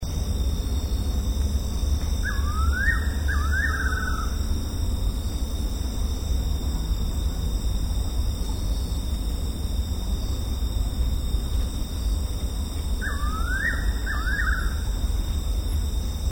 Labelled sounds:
Fiery-necked Nightjar (Caprimulgus pectoralis)
- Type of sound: song
- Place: Hoedspruit, South Africa
- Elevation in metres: 523
- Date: 2009-09-16 18:30